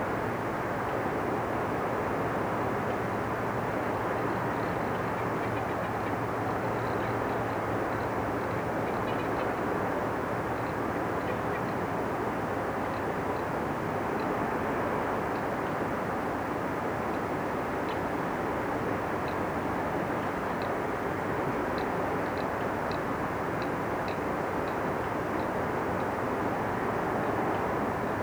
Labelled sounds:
Garganey (Spatula querquedula)
- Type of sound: nocturnal flight call
- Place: Plaça Vila VNG - Catalunya, Spain
- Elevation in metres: 20
- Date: 2024-03-14 03:30